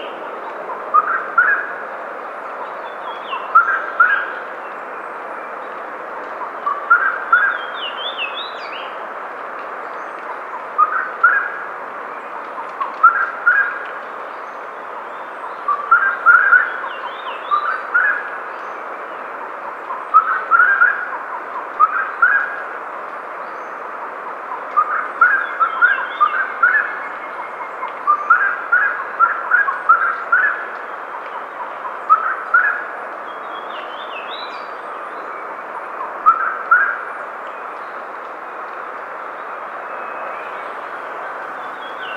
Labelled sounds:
Russet-naped Wood Rail (Aramides albiventris)
- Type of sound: song